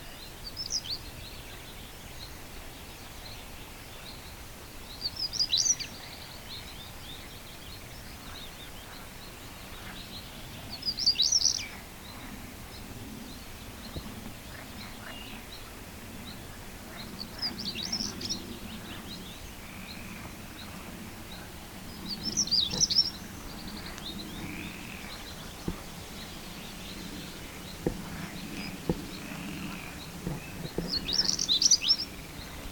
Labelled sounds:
European Stonechat (Saxicola rubicola)
- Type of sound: song
- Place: Kalmthout, Antwerpen, Vlaanderen, Belgium
- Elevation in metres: 20
- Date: 2018-06-09 00:00